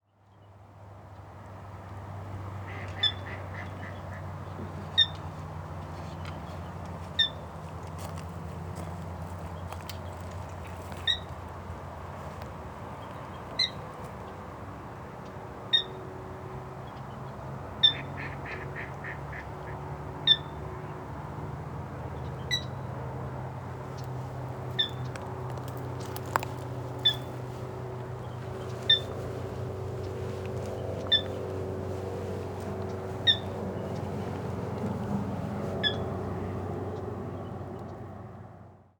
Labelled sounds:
Sora (Porzana carolina)
- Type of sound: alarm call, call
- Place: Carson City WWTP, Carson City, Nevada, United States
- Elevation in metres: 1400
- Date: 2022-09-10 11:16
- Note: "pip" calls. Played a Virginia Rail grunt call and this Sora responded while hiding in the cattails in shallow water